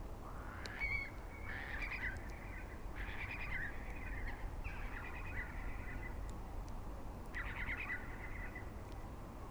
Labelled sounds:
Eurasian Curlew (Numenius arquata)
- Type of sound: call
- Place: Kerlouan, France
- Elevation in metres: 10
- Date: 2024-01-26 23:30